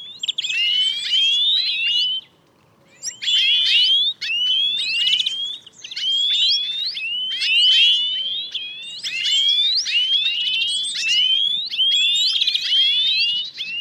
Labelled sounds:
European Greenfinch (Chloris chloris)